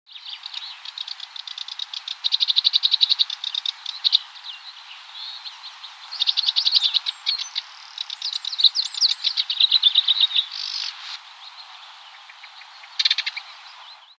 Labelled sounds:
Sedge Warbler (Acrocephalus schoenobaenus)
- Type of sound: song
- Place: Llangadog Common, United Kingdom
- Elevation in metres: 50
- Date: 2018-06-12 11:00